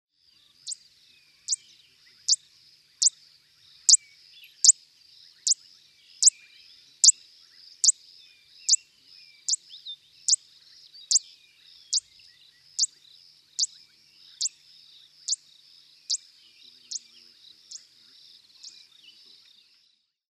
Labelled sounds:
Zitting Cisticola (Cisticola juncidis)
- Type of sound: song
- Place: Creighton area, Kwazulu-Natal, South Africa
- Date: 2014-10-27 17:00